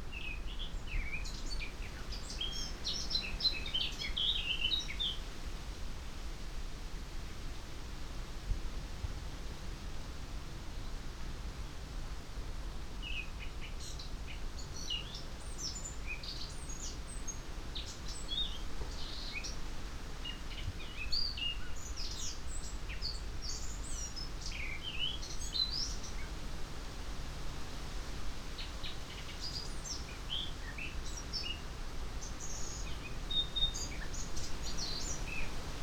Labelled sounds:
Eurasian Blackcap (Sylvia atricapilla)